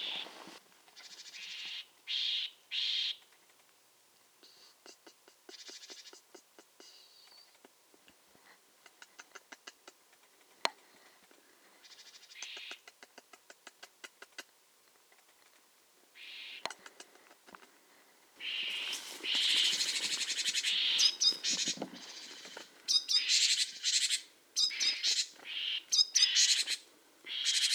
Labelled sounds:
Corsican Nuthatch (Sitta whiteheadi)